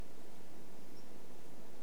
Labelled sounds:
Black Redstart (Phoenicurus ochruros)
- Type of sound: nocturnal flight call
- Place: Beaumont-lès-Valence, Drôme, Auvergne-Rhône-Alpes, France
- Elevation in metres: 150
- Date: 2020-04-16 03:35